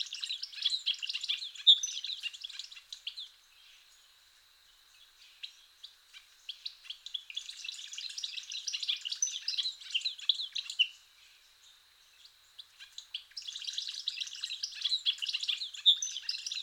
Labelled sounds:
Elegant Euphonia (Chlorophonia elegantissima)
- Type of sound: song